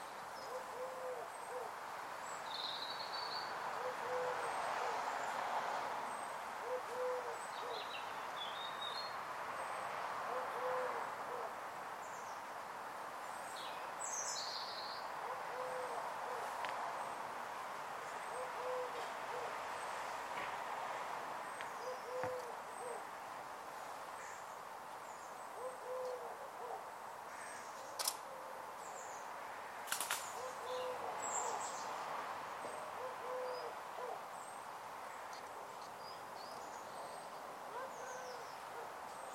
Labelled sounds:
Eurasian Collared Dove (Streptopelia decaocto)
- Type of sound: call
- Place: HORLEY, Surrey, England, United Kingdom
- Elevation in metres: 60
- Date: 2013-08-04 06:30
- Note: Zoom H4n, internal mic. MONO This recording has changed ID due to discussion in forum!